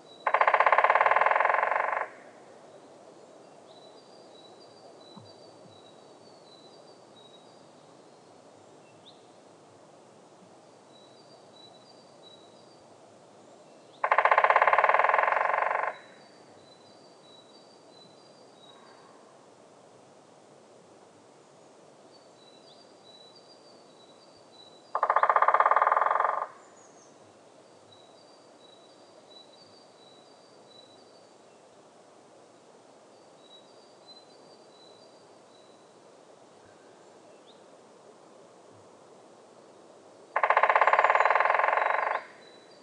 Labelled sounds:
White-backed Woodpecker (Dendrocopos leucotos)
- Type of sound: drumming